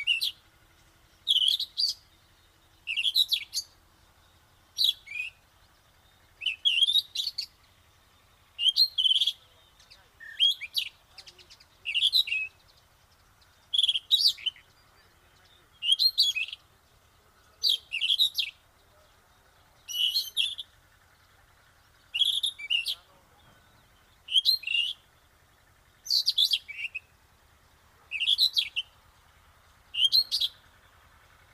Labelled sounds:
Rufous-tailed Scrub Robin (Cercotrichas galactotes)
- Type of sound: song